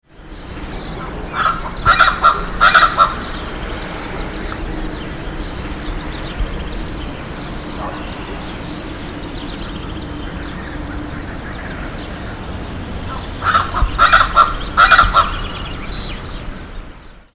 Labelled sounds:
Scaled Chachalaca (Ortalis squamata)
- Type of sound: song
- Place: Itajaí, Santa Catarina, Brazil
- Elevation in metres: 5
- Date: 2005-11-23 09:00